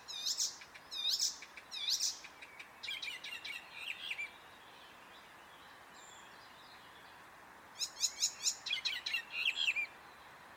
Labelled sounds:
Icterine Warbler (Hippolais icterina)
- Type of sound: song